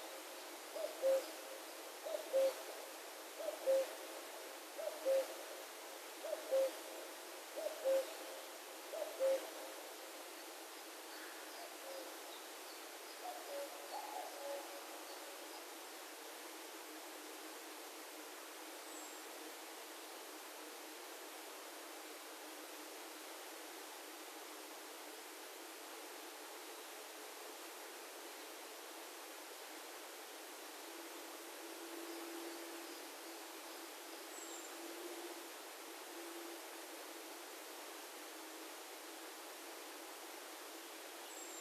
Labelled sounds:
Common Cuckoo (Cuculus canorus)
- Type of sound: song